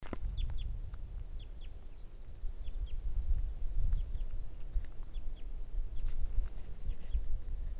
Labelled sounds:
Red Crossbill (Loxia curvirostra)
- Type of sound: call
- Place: Show Low, Navajo County, Arizona, United States
- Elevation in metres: 2100
- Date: 2016-04-27 07:00